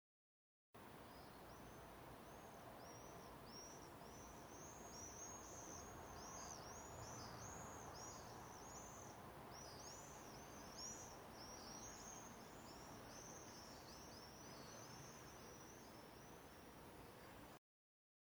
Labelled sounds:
Common Swift (Apus apus)
- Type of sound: call
- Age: adult
- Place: U Joli. Nowacki W. (near Poznań), Poznań, Wielkopolskie, Poland
- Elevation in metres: 80
- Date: 2021-06-24 04:00